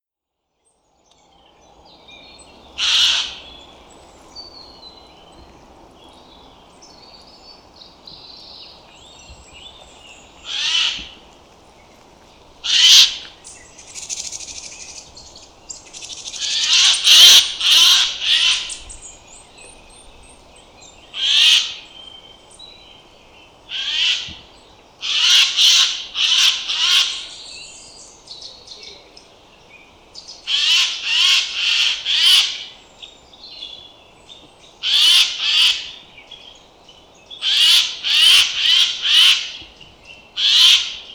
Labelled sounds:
Eurasian Jay (Garrulus glandarius)
- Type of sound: alarm call
- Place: Latronico, Province of Potenza, Basilicata, Italy
- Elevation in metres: 900
- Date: 2022-03-15 10:15